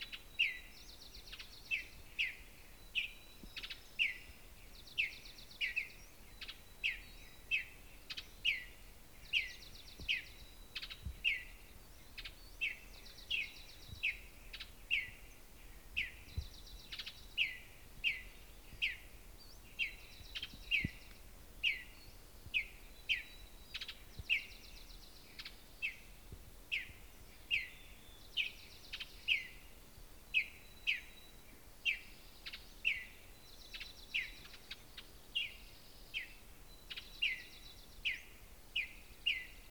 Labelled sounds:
Western Bluebird (Sialia mexicana)